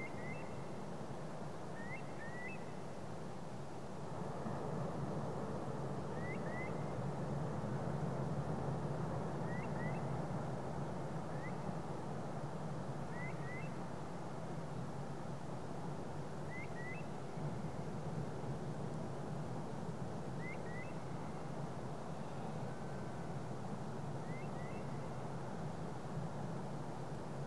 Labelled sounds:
Eurasian Curlew (Numenius arquata)
- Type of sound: nocturnal flight call